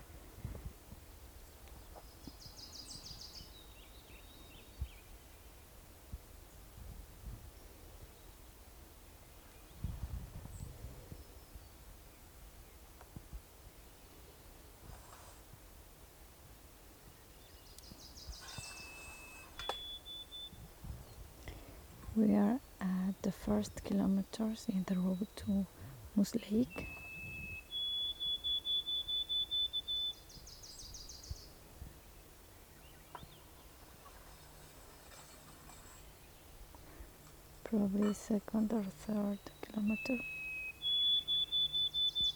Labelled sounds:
White-throated Sparrow (Zonotrichia albicollis)
- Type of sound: song